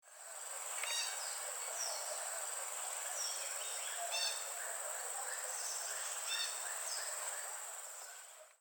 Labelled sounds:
Long-tailed Parakeet (Psittacula longicauda)
- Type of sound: flight call
- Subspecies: longicauda
- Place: Rainforest Discovery Centre, Sabah, Malaysia
- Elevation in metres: 50
- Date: 2023-07-01 16:30